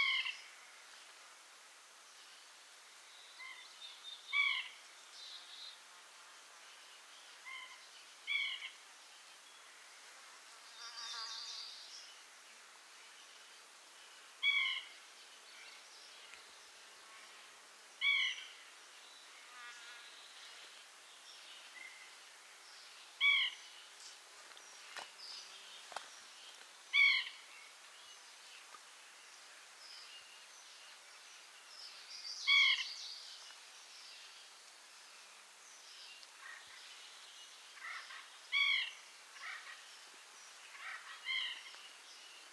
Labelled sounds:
White-breasted Nuthatch (Sitta carolinensis)
- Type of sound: call